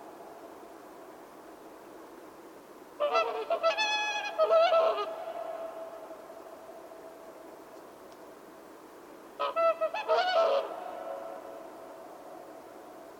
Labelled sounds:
Whooper Swan (Cygnus cygnus)